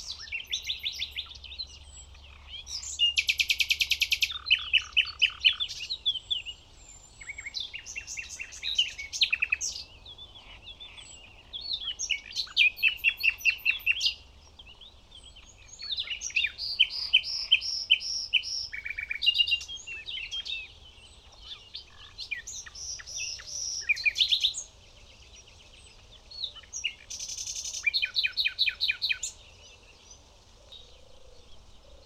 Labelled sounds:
Common Nightingale (Luscinia megarhynchos)
- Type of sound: song